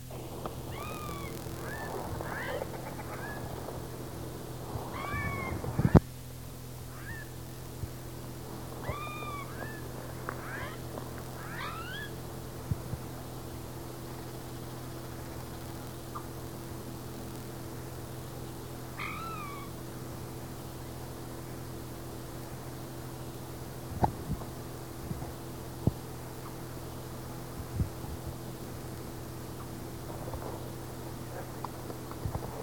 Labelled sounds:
Blue Mockingbird (Melanotis caerulescens)
- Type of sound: call
- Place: Panuco Road, Sinaloa, Mexico
- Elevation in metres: 650
- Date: 2005-12-23 08:00